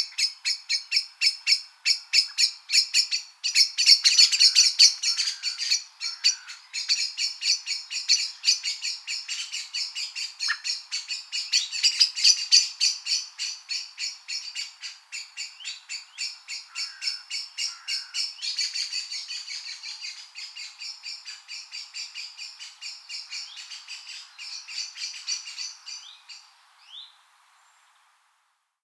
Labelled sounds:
Common Blackbird (Turdus merula)
- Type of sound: alarm call